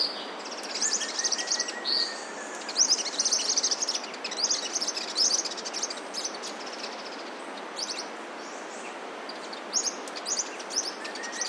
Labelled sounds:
Sao Paulo Tyrannulet (Phylloscartes paulista)
- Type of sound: call
- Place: Angra dos Reis, Angra dos Reis, Rio de Janeiro, Brazil
- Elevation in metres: 50
- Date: 2015-12-10 10:30
- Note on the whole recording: Group of 3 birds